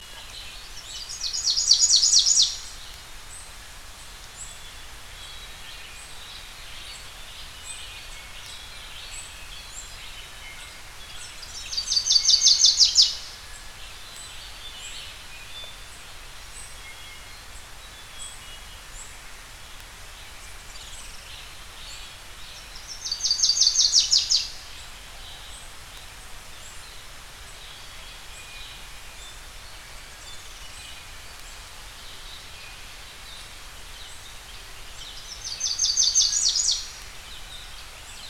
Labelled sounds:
Slate-throated Whitestart (Myioborus miniatus)